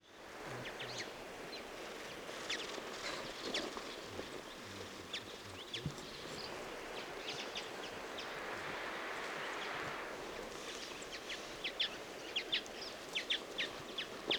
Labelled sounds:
Twite (Linaria flavirostris)
- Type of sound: flight call
- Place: Chandmani, Khovd, Mongolia
- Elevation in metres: 3400
- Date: 2022-10-02 07:30